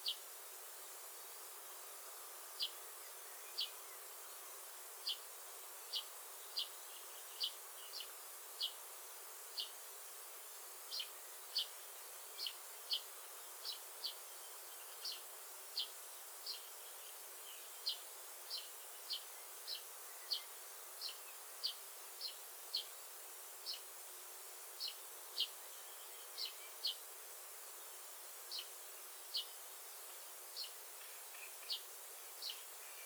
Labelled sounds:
Eurasian Tree Sparrow (Passer montanus)